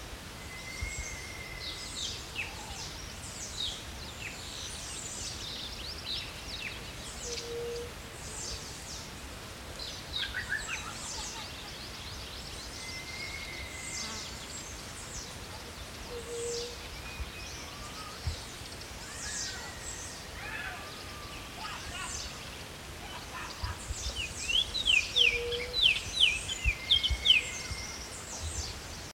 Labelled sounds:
Large-billed Seed Finch (Sporophila crassirostris)
- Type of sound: song